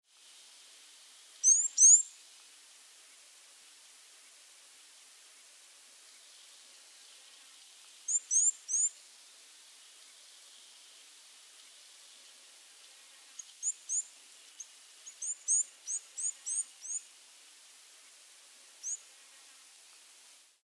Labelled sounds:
Red-cheeked Cordon-bleu (Uraeginthus bengalus)
- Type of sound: call, flight call
- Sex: female, male
- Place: Buliisa, Bulisa, Western Region, Uganda
- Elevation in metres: 900
- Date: 2015-03-10 14:35
- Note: Small group feeding on the ground and flying away. Habitat: accacia savanna